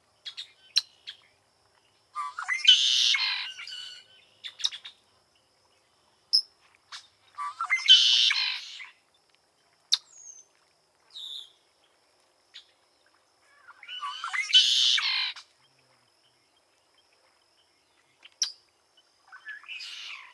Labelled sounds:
Red-winged Blackbird (Agelaius phoeniceus)